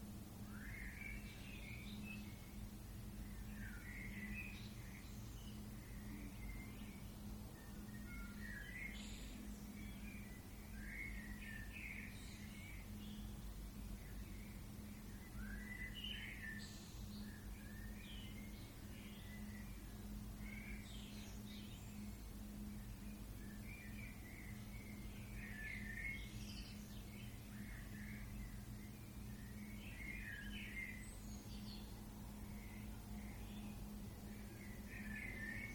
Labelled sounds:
Common Blackbird (Turdus merula)
- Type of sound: song